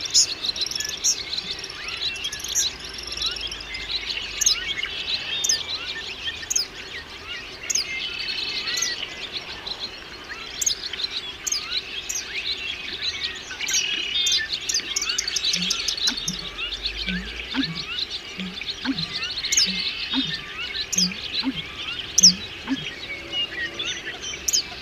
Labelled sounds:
Eastern Kingbird (Tyrannus tyrannus)
- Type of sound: call